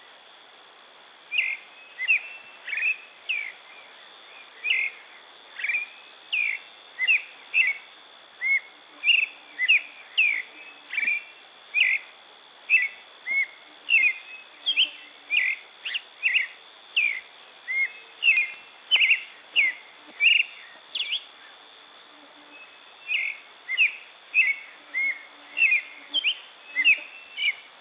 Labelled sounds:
Creamy-bellied Thrush (Turdus amaurochalinus)
- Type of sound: song
- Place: Estrada boiadeira, Tuneiras do Oeste., Brazil
- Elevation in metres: 500
- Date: 2013-10-20 17:00